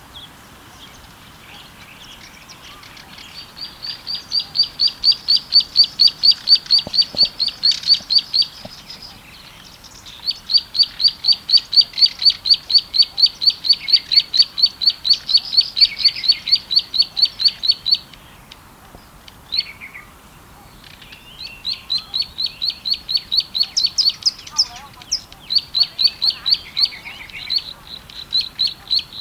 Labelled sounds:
Plain Prinia (Prinia inornata)
- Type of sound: song
- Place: Lat Krabang, Thailand
- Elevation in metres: 0
- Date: 2020-04-14 08:00